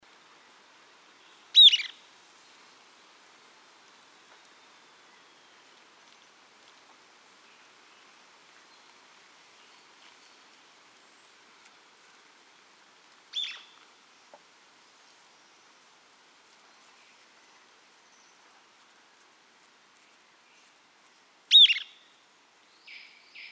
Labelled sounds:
Scaled Woodcreeper (Lepidocolaptes squamatus)
- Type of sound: call
- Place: Boa Nova, BA - wet forest, Brazil
- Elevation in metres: 825
- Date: 2001-11-07 09:17
- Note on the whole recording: Humid forest. Calls by a bird close to nest